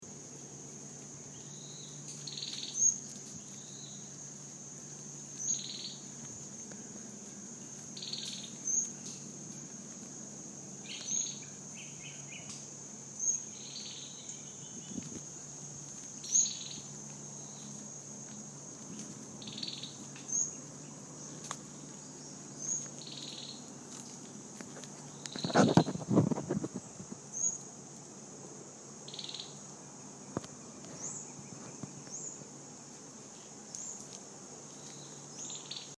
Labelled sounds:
Dark-necked Tailorbird (Orthotomus atrogularis)
- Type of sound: call
- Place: Krabi, mangrove boardwalk, Thailand
- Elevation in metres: 0
- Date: 2016-04-14 13:30
- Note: The twittering call throughout is the tailorbird and I believe the high pitched call in the background is an Olive-backed Sunbird. The bird was foraging alone in the mangroves about 15-20' from me